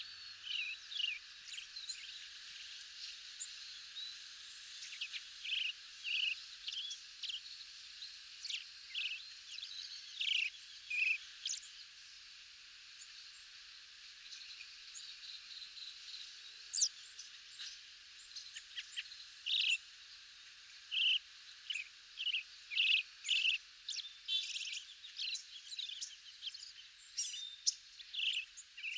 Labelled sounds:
American Robin (Turdus migratorius)
- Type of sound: call, song
- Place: Iztapalapa (near Ciudad de México), Ciudad de México, Mexico
- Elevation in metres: 2200
- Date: 2020-10-28 09:00